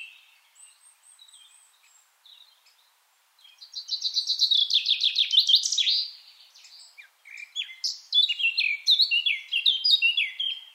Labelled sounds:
Eurasian Blackcap (Sylvia atricapilla)
- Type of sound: song